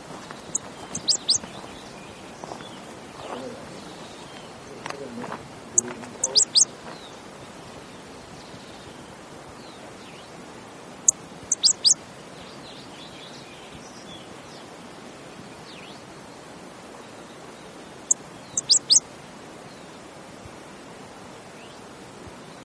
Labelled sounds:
Pampa Finch (Embernagra platensis)
- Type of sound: call